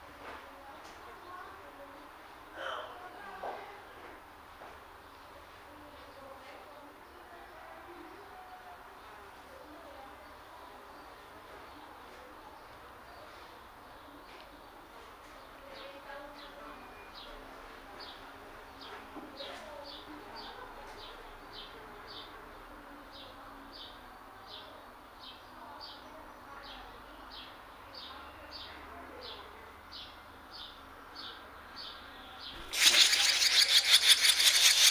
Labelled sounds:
Barn Swallow (Hirundo rustica)
- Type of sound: begging call